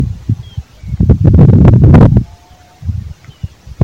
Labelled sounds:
European Golden Plover (Pluvialis apricaria)
- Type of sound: alarm call, call, flight call
- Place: Klakar, Općina Klakar, Brodsko-posavska županija, Croatia
- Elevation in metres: 80
- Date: 2022-03-24 10:30
- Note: migrating flock of 171 birds foraging on dry pasture; clear day (a bit windy) same birds as XC710816